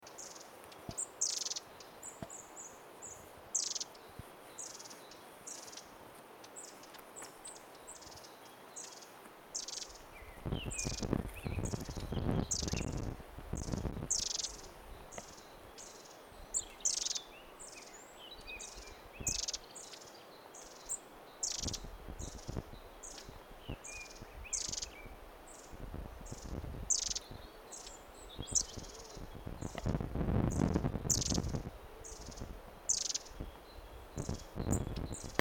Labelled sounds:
Eurasian Wren (Troglodytes troglodytes)
- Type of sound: call
- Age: adult
- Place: Sierra de Béjar (near Candelario), Salamanca, Castilla y León, Spain
- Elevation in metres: 1240
- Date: 2020-05-21 09:30
- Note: Zona de pinares y con algún ruido del viento, se escucha a una Curruca capirotada (Sylvia atricapilla) de fondo